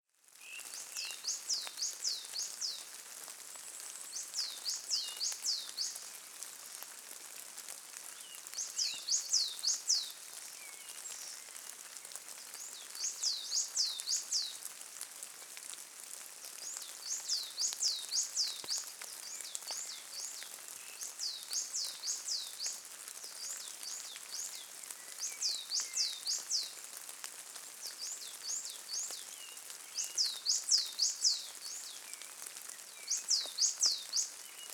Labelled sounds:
Coal Tit (Periparus ater)
- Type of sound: song
- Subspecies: phaeonotus
- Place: Khakestar, Razavi Khorasan Province, Iran
- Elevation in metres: 2000
- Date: 2022-05-02 16:40
- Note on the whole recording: Band filtered. r05 + clippy em272